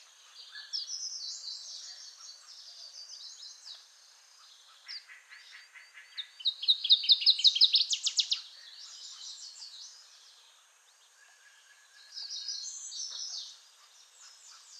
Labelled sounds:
Northern Waterthrush (Parkesia noveboracensis)